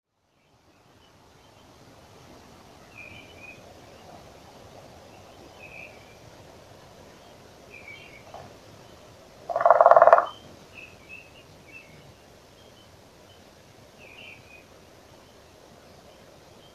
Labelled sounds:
Grey-headed Woodpecker (Picus canus)
- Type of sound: drumming
- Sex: male
- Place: Belchovi nivi, Strelcha, Pazardzhik Province, Bulgaria
- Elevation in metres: 600
- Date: 2017-02-23 11:50